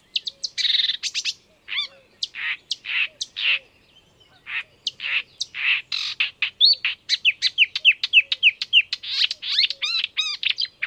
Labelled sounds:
Marsh Warbler (Acrocephalus palustris)
- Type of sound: song